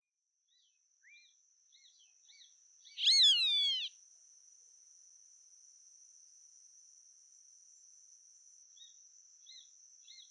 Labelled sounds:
Roadside Hawk (Rupornis magnirostris)
- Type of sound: call
- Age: adult
- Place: Santa Fe, Tapachula, Chiapas, Mexico
- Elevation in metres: 10
- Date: 2013-08-03 15:00